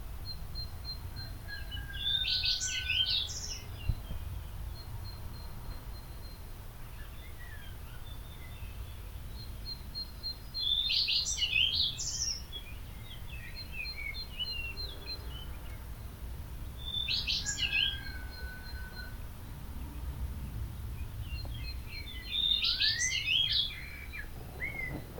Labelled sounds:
Common Redstart (Phoenicurus phoenicurus)
- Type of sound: song